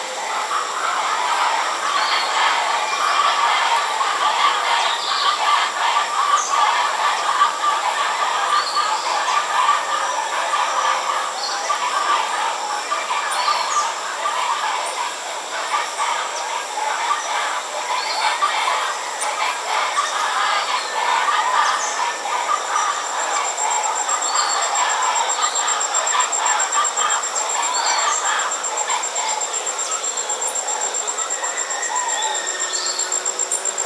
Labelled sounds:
Rufous-headed Chachalaca (Ortalis erythroptera)
- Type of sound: song
- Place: Tundaloma Lodge, Esmeraldas, Ecuador
- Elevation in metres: 30
- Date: 2012-03-27 07:53
- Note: dawn chorus of several local groups of this species, towards the end, single calls can be heard